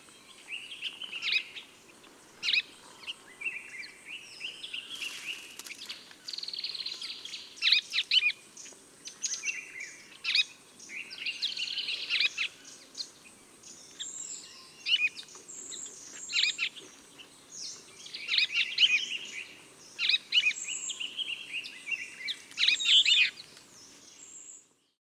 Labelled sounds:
Black-headed Parrotbill (Psittiparus margaritae)
- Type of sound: call